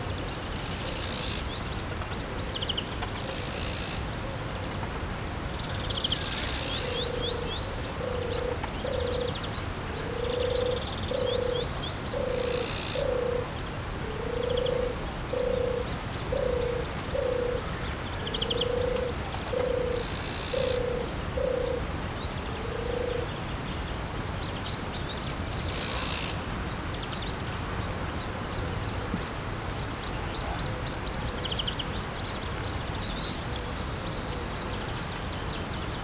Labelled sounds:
Little Grebe (Tachybaptus ruficollis)
- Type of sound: begging call
- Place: Mata Nacional das Dunas de Vila Real de Santo António (near Vila Real de Santo António), Vila Real de Santo António, Faro, Portugal
- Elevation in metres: 0
- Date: 2019-06-28 11:12